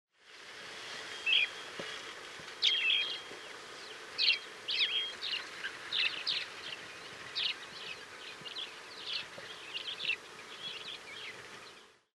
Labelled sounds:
Chestnut-backed Sparrow-Lark (Eremopterix leucotis)
- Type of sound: call
- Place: Etosha National Park, Namibia
- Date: 2016-11-14 9:30